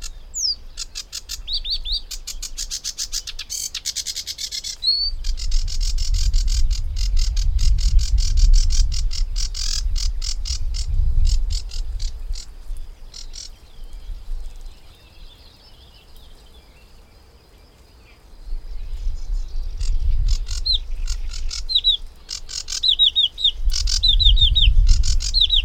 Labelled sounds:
Sedge Warbler (Acrocephalus schoenobaenus)
- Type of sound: song